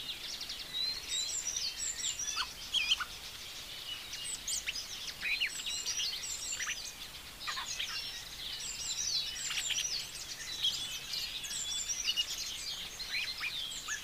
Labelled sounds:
Song Thrush (Turdus philomelos)
- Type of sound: subsong